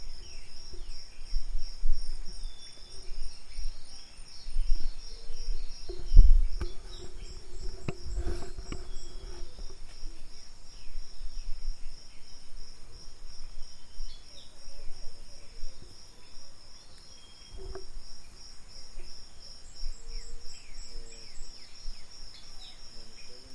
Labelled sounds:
Purple Honeycreeper (Cyanerpes caeruleus)
- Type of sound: call